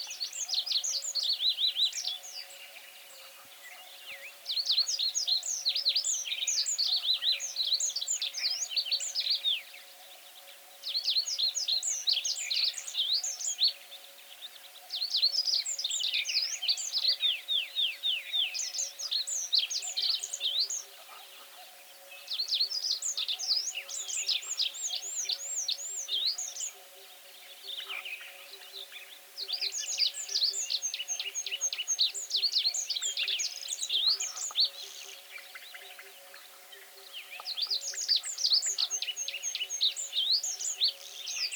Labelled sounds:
Olive-backed Pipit (Anthus hodgsoni)
- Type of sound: song